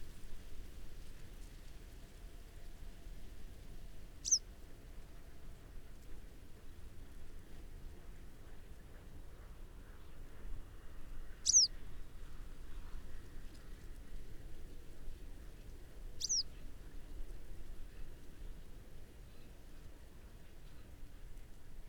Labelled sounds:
Western Yellow Wagtail (Motacilla flava)